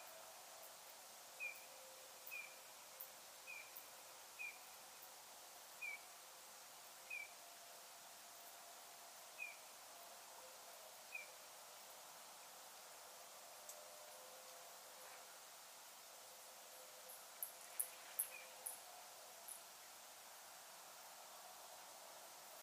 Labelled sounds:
Eurasian Dotterel (Charadrius morinellus)
- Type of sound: nocturnal flight call